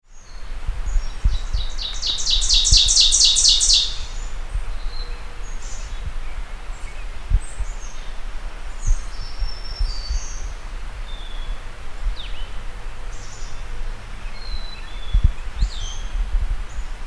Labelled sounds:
Ovenbird (Seiurus aurocapilla)
- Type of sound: song
- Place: Ganarask Forest Centre, Ontario, Canada
- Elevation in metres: 275
- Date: 2011-07-16 6:44